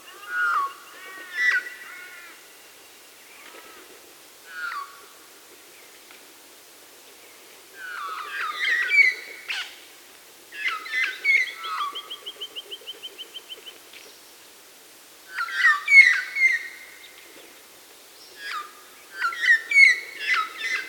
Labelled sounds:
Australian Magpie (Gymnorhina tibicen)